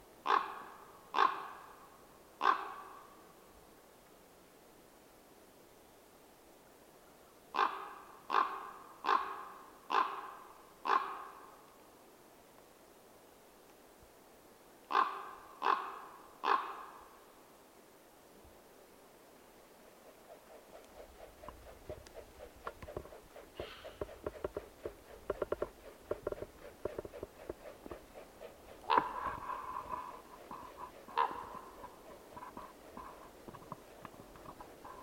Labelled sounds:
Northern Raven (Corvus corax)
- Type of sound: alarm call
- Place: Gmina Bukowsko (near Rzepedź), sanocki, Województwo podkarpackie, Poland
- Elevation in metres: 600
- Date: 2018-03-28 15:00